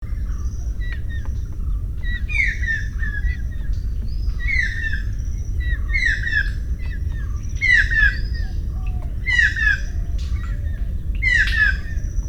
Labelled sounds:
Stork-billed Kingfisher (Pelargopsis capensis)
- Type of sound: call
- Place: Tiswadi (near Neura-O-Grande), North Goa, Goa, India
- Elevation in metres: 0
- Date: 2011-03-29 09:40